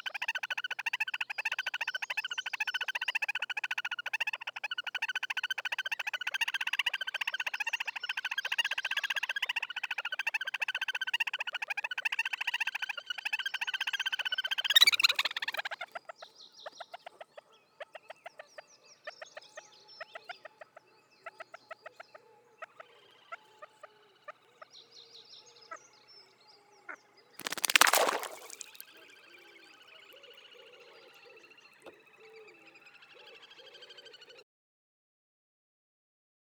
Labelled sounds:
Little Grebe (Tachybaptus ruficollis)